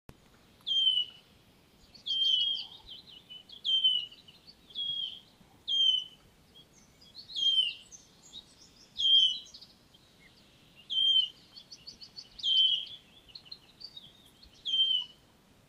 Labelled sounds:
Wood Warbler (Phylloscopus sibilatrix)
- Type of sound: call
- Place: Dahme-Spreewald (near Heidesee), Brandenburg, Germany
- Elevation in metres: 50
- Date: 2016-06-27 06:05